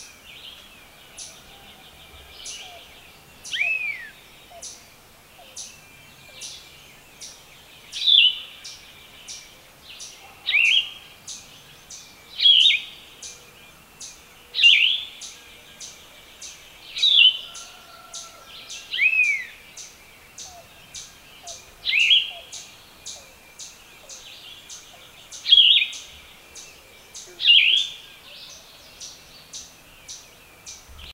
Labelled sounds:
Yellow-throated Vireo (Vireo flavifrons)
- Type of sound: song